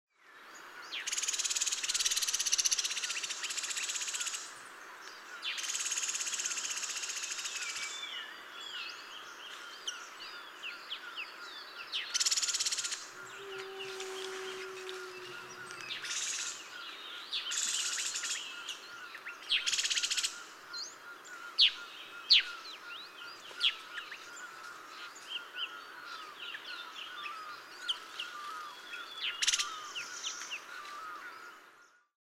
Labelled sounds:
White-breasted Parrotbill (Psittiparus ruficeps)
- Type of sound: call
- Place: Eagle Nest, Lama camp area, Arrunachal Pradesh, India
- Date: 2018-03-30 08:00